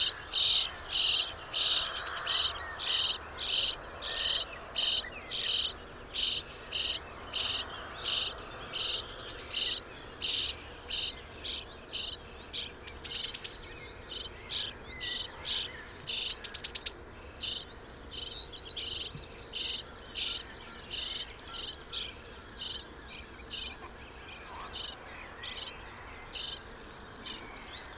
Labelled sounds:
Common Starling (Sturnus vulgaris)
- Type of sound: begging call